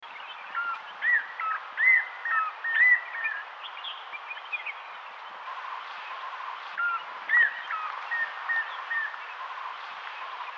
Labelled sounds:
Palani Laughingthrush (Montecincla fairbanki)
- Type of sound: song
- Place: above Deshadan Hotel, Munnar, Pallivasal, Idukki, Kerala, India
- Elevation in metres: 1700
- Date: 2016-02-05 16:30